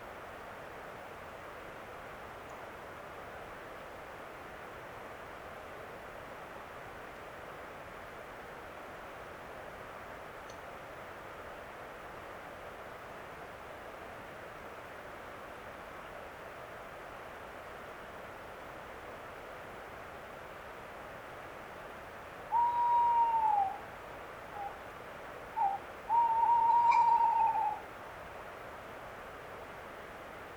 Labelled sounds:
Tawny Owl (Strix aluco)
- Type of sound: song